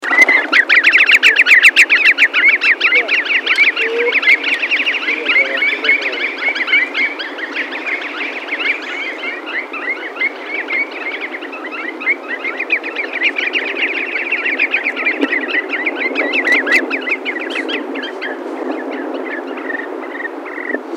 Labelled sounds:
Rufous-bellied Seedsnipe (Attagis gayi)
- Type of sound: flight call
- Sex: female, male
- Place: Papallacta Pass, Napo, Ecuador
- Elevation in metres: 4100
- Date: 2014-07-10 12:00